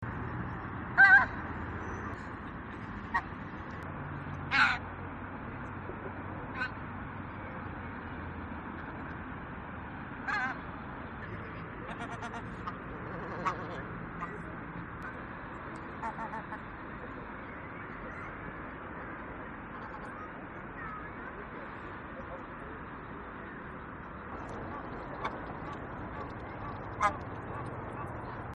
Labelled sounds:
Pink-footed Goose (Anser brachyrhynchus)
- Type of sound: call
- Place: Neckarwiese, Heidelberg, Baden-Württemberg, Germany
- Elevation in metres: 110
- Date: 2019-02-21 16:07